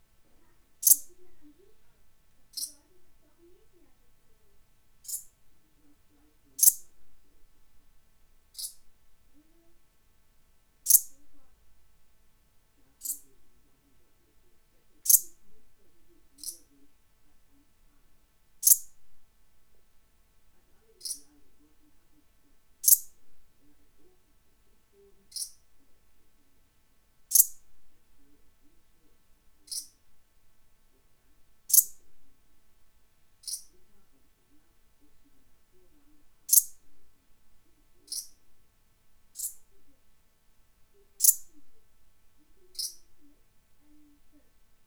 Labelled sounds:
Psorodonotus specularis
- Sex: male
- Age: adult
- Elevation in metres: 1816
- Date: 2006-08-19 08:54
- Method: studio recording
- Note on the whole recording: original filename: PSSP0606.wav, oder CH6894 ? Aufnahmentfernung 20 cm; Tier in Gazekäfig, von dorsal ? andere Männchen im Hintergrund